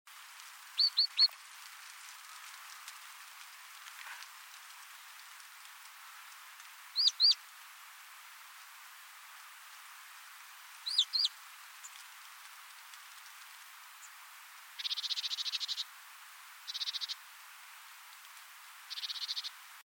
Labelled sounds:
Great Tit (Parus major)
- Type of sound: call
- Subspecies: major
- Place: Janowo, Nidzica County, Warminsko-Mazurskie, Poland
- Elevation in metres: 140
- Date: 2012-11-30 12:00